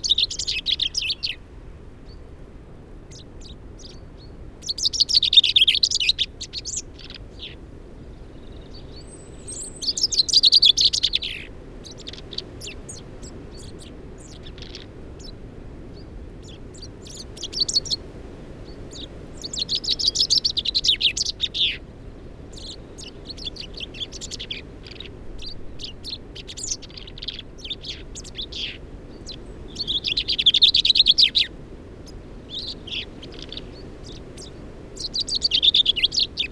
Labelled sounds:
Common Chaffinch (Fringilla coelebs)